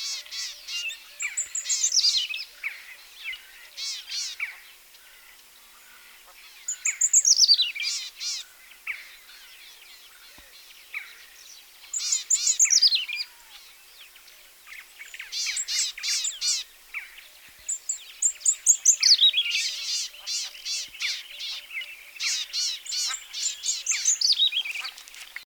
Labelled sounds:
Pink-breasted Lark (Calendulauda poecilosterna)
- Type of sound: song